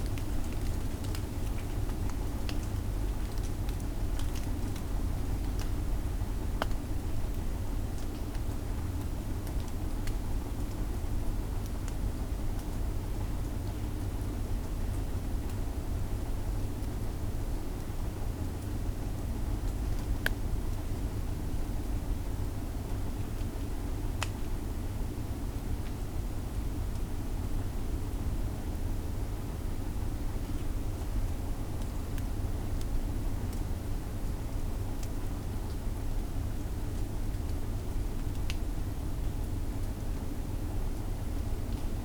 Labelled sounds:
Tawny Owl (Strix aluco)
- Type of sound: call